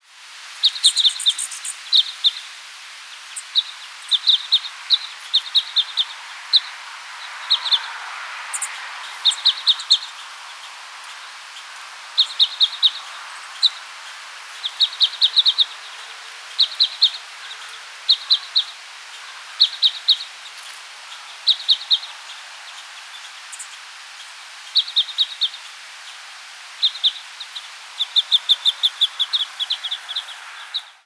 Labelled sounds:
Red Crossbill (Loxia curvirostra)
- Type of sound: flight call
- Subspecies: percna
- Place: Bay Bulls, Division No. 1, Newfoundland and Labrador, Canada
- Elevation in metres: 20
- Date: 2015-06-27 09:30
- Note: This was my first success in recording the flight calls of this Newfoundland type 8 Red Crossbill. The quality is marginal as I was using my Sony PCM D-50 with built in mics rather than a directional mic. Still, I was recording from just a few feet away from a flock of ten or so birds